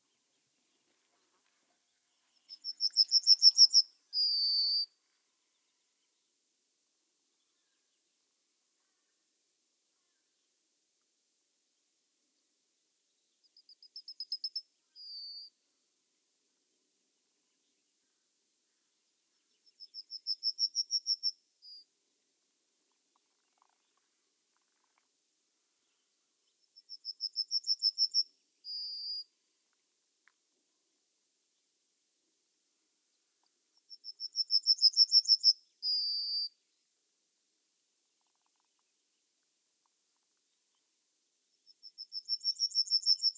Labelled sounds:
Yellowhammer (Emberiza citrinella)
- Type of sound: song